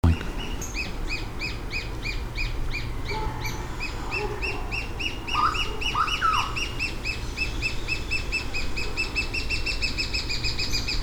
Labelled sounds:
Lesser Woodcreeper (Xiphorhynchus fuscus)
- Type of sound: song
- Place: Serra dos Orgaos National Park. Teresopolis, Brazil
- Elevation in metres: 1400
- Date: 2002-09-11 12:06
- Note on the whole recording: montane forest with much bamboo - two birds present - one was doing most or all of the singing